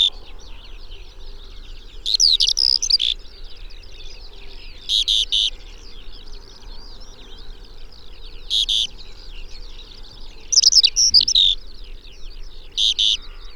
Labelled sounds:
Eurasian Skylark (Alauda arvensis)
- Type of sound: song